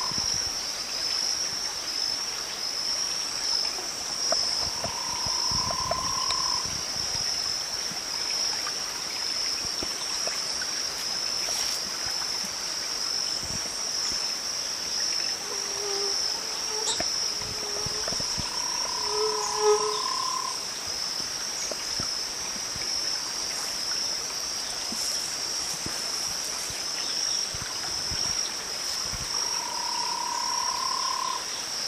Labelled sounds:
White-breasted Tapaculo (Eleoscytalopus indigoticus)
- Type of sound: song